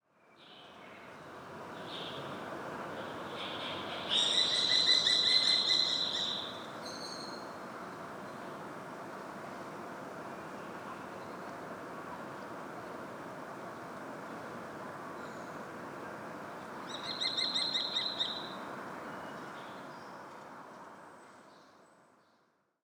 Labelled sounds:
Common Kestrel (Falco tinnunculus)
- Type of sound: call, flight call
- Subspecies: interstinctus
- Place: Tianlin Community, Shanghai, China
- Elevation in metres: 10
- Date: 2022-11-23 06:53